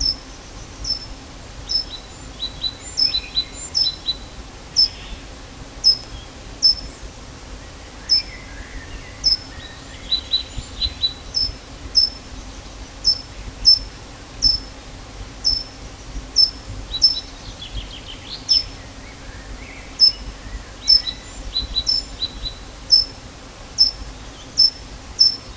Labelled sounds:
Short-toed Treecreeper (Certhia brachydactyla)
- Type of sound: call